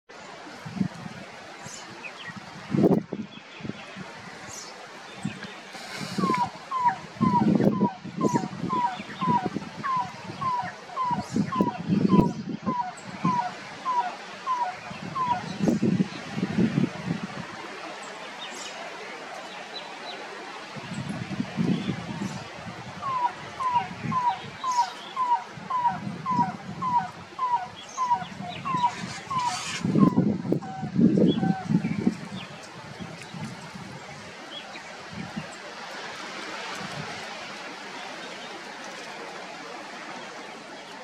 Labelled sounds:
Dwarf Cuckoo (Coccycua pumila)
- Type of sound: song
- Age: adult
- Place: Taratara, Venezuela
- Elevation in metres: 40
- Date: 2020-07-09 14:30
- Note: Un canto poco escuchado de esta especie. Muy bien observada